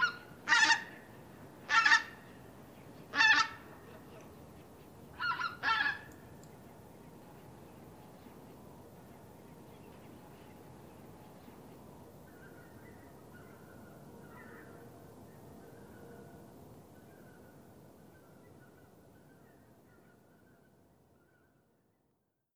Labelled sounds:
Greater White-fronted Goose (Anser albifrons)
- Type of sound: flight call